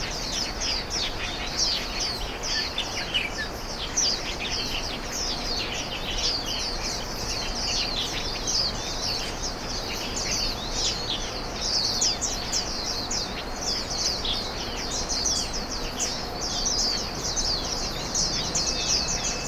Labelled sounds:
Swinhoe's White-eye (Zosterops simplex)
- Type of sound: call
- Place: Xiulin Township, Hualien County, Taiwan Province, Taiwan
- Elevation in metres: 70
- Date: 2015-11-11 08:30